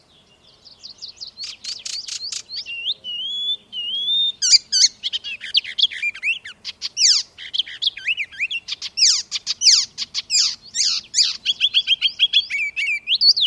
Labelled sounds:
Icterine Warbler (Hippolais icterina)
- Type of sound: song
- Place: Grystaviken, Enköping, Uppsala län, Sweden
- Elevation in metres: 0
- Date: 2018-05-16 11:29
- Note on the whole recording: SNR ≤ 54dB